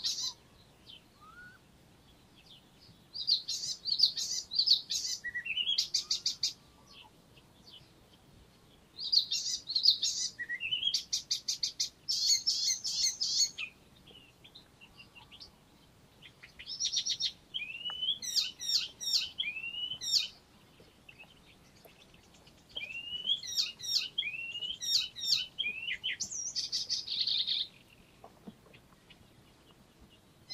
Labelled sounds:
Icterine Warbler (Hippolais icterina)
- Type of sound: song